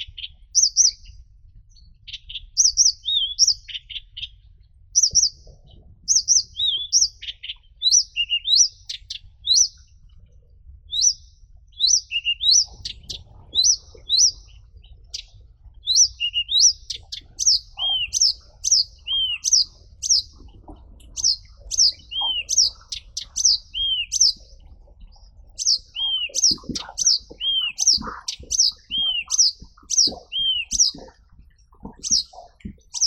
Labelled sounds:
Blyth's Reed Warbler (Acrocephalus dumetorum)
- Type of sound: song